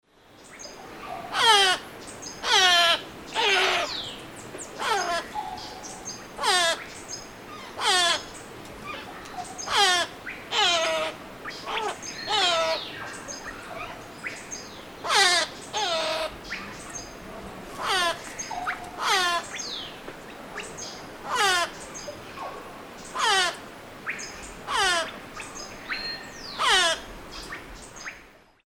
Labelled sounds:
Russet-backed Oropendola (Psarocolius angustifrons)
- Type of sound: begging call
- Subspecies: angustifrons
- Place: Napo: 'Cabañas San Isidro', 1-2 km SW Cosanga, Ecuador
- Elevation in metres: 2050